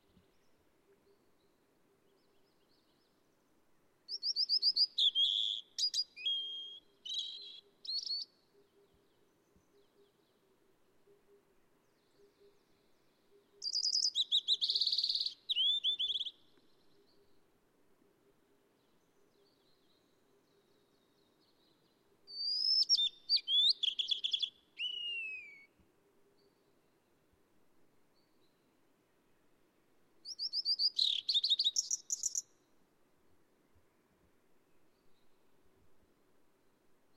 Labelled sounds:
Blue-and-white Flycatcher (Cyanoptila cyanomelana)
- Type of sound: song